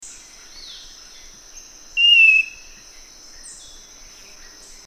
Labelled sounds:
Tschudi's Woodcreeper (Xiphorhynchus chunchotambo)
- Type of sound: call
- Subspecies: napensis
- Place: Miazi, Zamora-Chinchipe, Ecuador
- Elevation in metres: 950
- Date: 2011-08-15 08:30
- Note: natural vocalization; a single call from an individual that was part of a large mixed flock